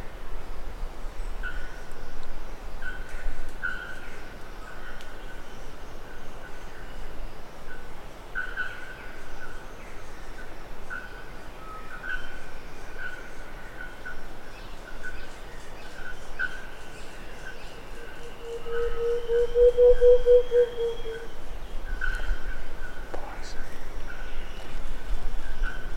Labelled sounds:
Variegated Antpitta (Grallaria varia)
- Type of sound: song